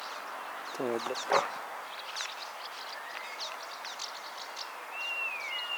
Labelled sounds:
Common Waxbill (Estrilda astrild)
- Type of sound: flight call
- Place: parque del alamillo, sevilla, andalucía, Spain
- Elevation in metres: 10
- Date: 2018-05-08 10:00